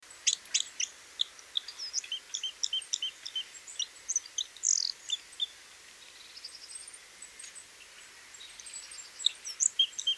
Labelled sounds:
Parrot Crossbill (Loxia pytyopsittacus)
- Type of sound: song
- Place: Kalmthoutse Heide (Noord), Antwerpen, Belgium
- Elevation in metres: 20
- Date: 2018-02-17